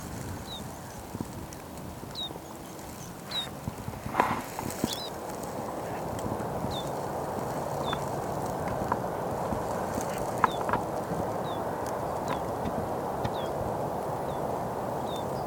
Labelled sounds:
Eurasian Siskin (Spinus spinus)
- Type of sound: flight call
- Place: Great Island, County Cork, Ireland
- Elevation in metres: 30
- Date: 2017-12-16 11:30
- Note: Calls given by a flyover